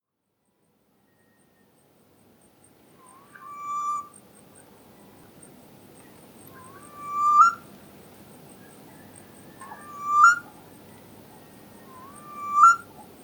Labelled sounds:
Grey-headed Bushshrike (Malaconotus blanchoti)
- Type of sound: song
- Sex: male
- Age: adult
- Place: Sankulay Kunda, Fulladu West, Gambia
- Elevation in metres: 20
- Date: 2020-02-13 18:07